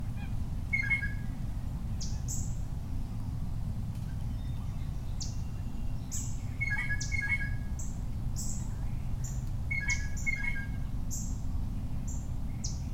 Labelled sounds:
Blue Jay (Cyanocitta cristata)
- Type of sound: song
- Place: Hyland Lake Park Reserve - Recreation Area (near Bloomington), Hennepin County, Minnesota, United States
- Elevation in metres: 260
- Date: 2020-06-20 08:00